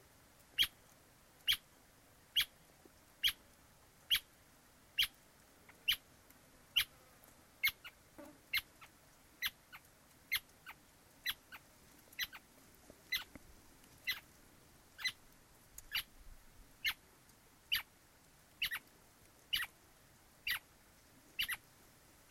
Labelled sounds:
Brasilia Tapaculo (Scytalopus novacapitalis)
- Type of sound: song